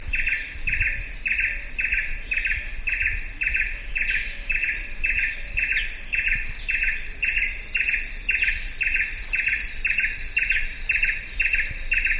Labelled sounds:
Yellow-eared Barbet (Psilopogon australis)
- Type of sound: song
- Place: Rawa Danau, Padarincang, Serang, Banten, Indonesia
- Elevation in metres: 90
- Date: 1988-09-21 08:30